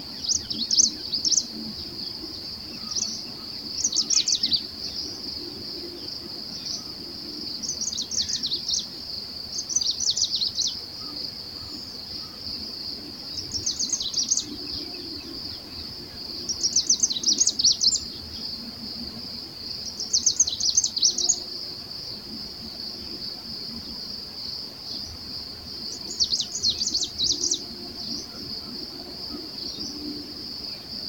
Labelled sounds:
Greenish Warbler (Phylloscopus trochiloides)